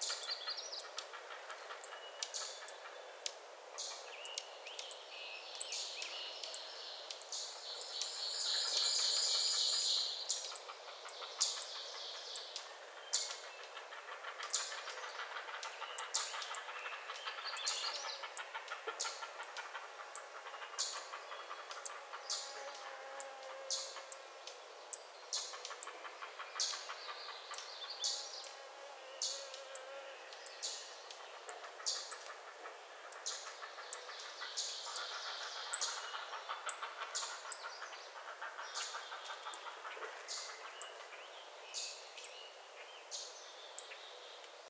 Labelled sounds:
Black-throated Blue Warbler (Setophaga caerulescens)
- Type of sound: call